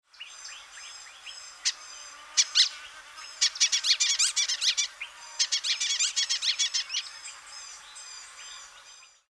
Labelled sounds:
Fawn-breasted Waxbill (Estrilda paludicola)
- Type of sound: call
- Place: Mwekera Forestry College, Kitwe, Copperbelt, Zambia
- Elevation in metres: 1200
- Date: 2020-04-30